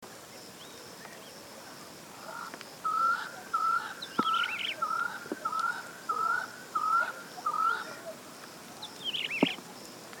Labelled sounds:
Swainson's Spurfowl (Pternistis swainsonii)
- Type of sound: call
- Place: Benfontijn Gamereserve, Lejweleputswa, Free State, South Africa
- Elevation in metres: 1200
- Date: 2013-02-06